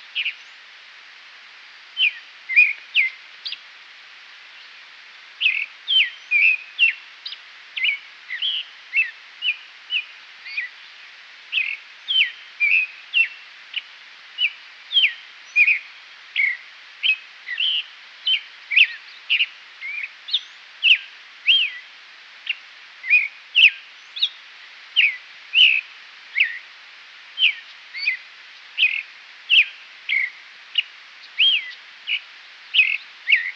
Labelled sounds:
Creamy-bellied Thrush (Turdus amaurochalinus)
- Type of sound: song